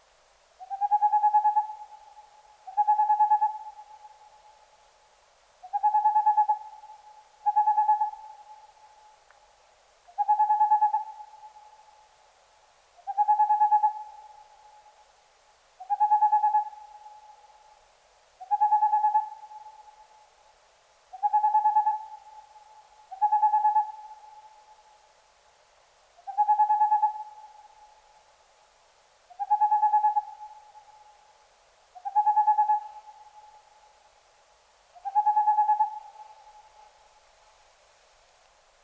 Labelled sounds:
Boreal Owl (Aegolius funereus)
- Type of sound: song
- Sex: male
- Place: Stolowe Mts. National Park, near Kudowa-Zdroj, Poland
- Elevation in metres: 700
- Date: 2019-05-13 21:55
- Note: high on the spruce near the road